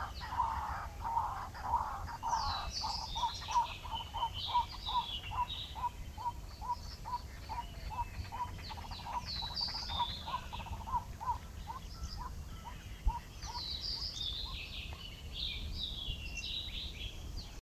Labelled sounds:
White-breasted Waterhen (Amaurornis phoenicurus)